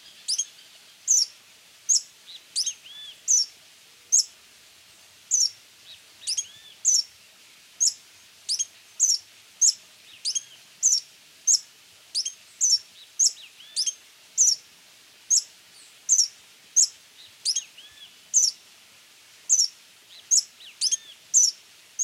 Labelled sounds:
Scale-throated Hermit (Phaethornis eurynome)
- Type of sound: song